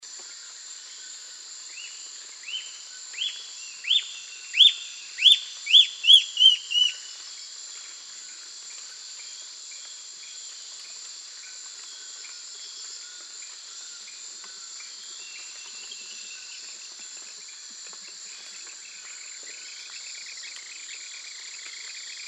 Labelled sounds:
Olivaceous Woodcreeper (Sittasomus griseicapillus)
- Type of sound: song
- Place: Borba, Amazonas, Brazil
- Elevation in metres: 30
- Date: 2004-08-16 06:16